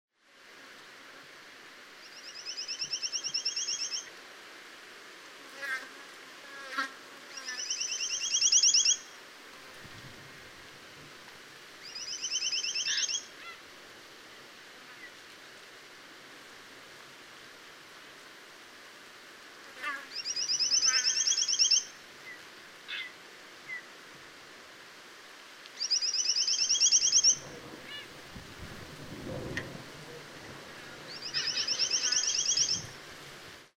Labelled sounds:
Tinkling Cisticola (Cisticola rufilatus)
- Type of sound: song
- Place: Minyanya plain, North-western province, Zambia
- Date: 2019-09-25 10:30